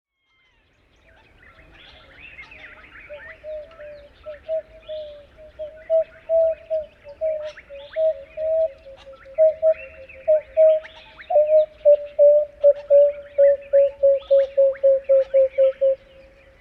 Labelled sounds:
Emerald-spotted Wood Dove (Turtur chalcospilos)
- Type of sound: song
- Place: Makhado Local Municipality (near Louis Trichardt), Vhembe District Municipality, Limpopo, South Africa
- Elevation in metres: 1100
- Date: 2023-09-03 07:30